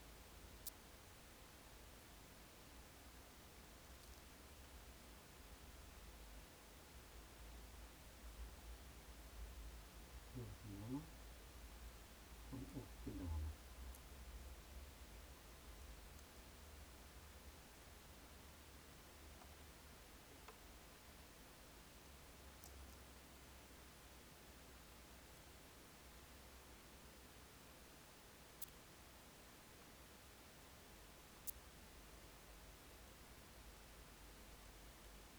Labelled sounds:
Raymond's Bush-cricket (Yersinella raymondii)
- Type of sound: calling song
- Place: Corsica, L'Ospedale, near refuge at Cartalavone, 11VIII2006, France
- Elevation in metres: 1300
- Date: 2006-08-19 00:05